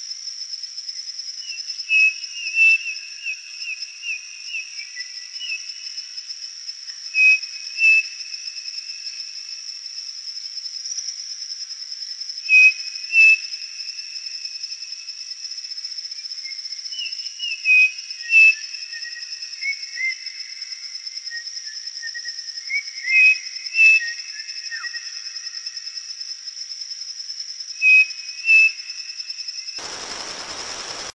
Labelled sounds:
Striped Cuckoo (Tapera naevia)
- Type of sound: call